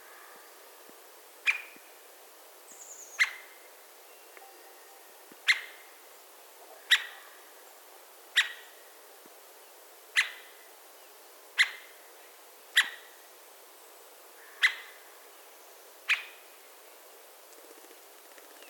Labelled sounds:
Eurasian Three-toed Woodpecker (Picoides tridactylus)
- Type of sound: call
- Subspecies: alpinus
- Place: Grünenbergpass, Bern, Switzerland
- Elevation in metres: 1600
- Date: 2021-09-28 13:00
- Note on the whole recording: same ind. as XC680903